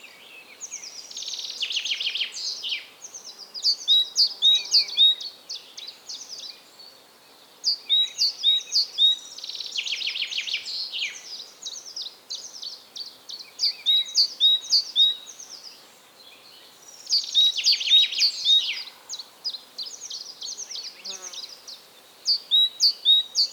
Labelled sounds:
Great Tit (Parus major)
- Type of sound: song